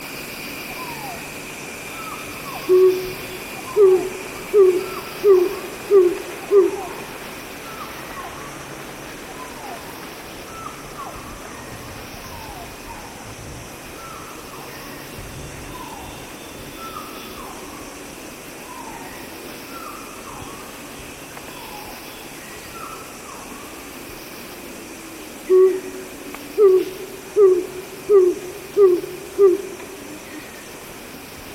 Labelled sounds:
Ivory-billed Coucal (Centropus menbeki)
- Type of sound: song
- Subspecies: menbeki
- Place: Tangguh, West Papua, Indonesia
- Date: 2002-03-30 09:00